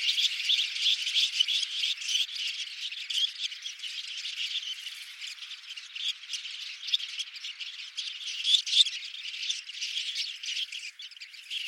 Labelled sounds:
Purple Sandpiper (Calidris maritima)